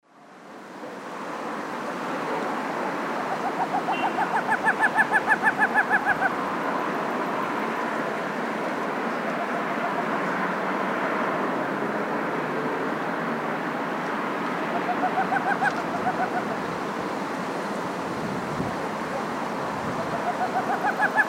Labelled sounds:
Koepcke's Screech Owl (Megascops koepckeae)
- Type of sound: song
- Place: Hoya de Loja - Área Urbana, Ecuador
- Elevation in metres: 2100
- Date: 2018-05-02 22:00
- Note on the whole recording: First documented records of Megascops koepckeae in Ecuador. Records made by Leonardo Ordóñez-Delgado, Juan Freile and Adrian Orihuela